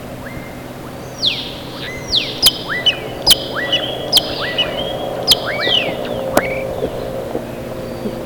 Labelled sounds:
Melodious Blackbird (Dives dives)
- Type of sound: song
- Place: Yucatan, Uxmal Ruins, Mexico
- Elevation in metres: 40
- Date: 1990-10-16